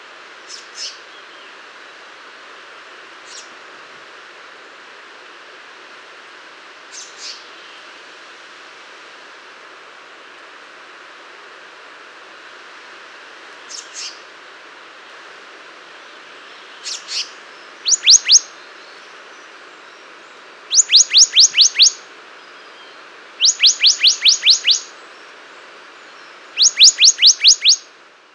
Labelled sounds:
Black-naped Monarch (Hypothymis azurea)
- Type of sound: call
- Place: Wuling, Taiwan
- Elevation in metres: 1700
- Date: 2020-06-22 06:00
- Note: Noise from nearby stream was included